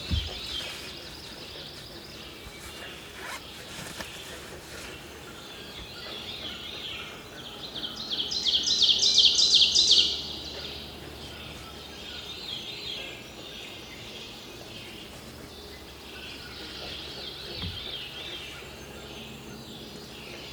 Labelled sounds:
Ovenbird (Seiurus aurocapilla)
- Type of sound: song